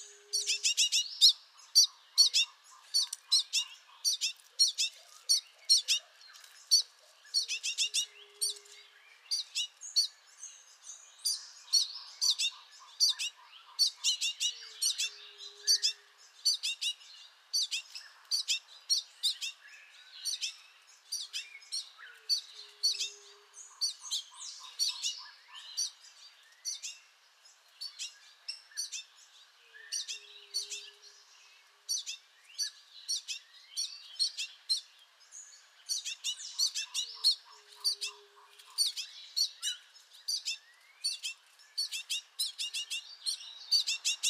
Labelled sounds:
Black-headed Siskin (Spinus notatus)
- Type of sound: call